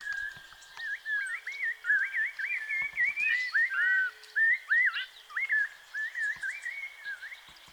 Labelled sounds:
Audubon's Oriole (Icterus graduacauda)
- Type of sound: song
- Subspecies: dickeyae
- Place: San Augustin Etla, camino al bosque, Mexico
- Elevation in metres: 1900
- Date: 2020-08-18 08:00
- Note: wildtronics mono amplified TAscam DR05 Audacity Normalized - 10 db aufilter Duet